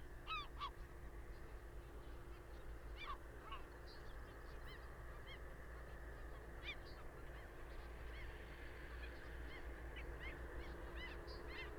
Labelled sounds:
European Herring Gull (Larus argentatus)